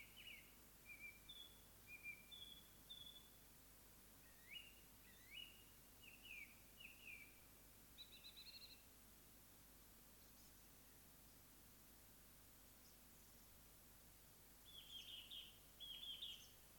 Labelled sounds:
Song Thrush (Turdus philomelos)
- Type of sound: song